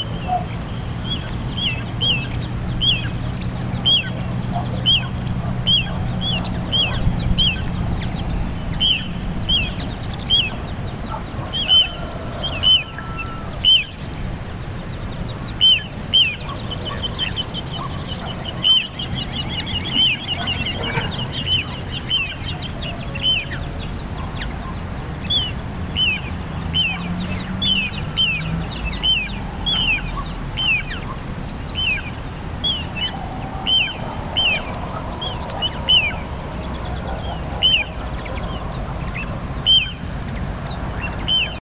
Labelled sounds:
Little Ringed Plover (Charadrius dubius)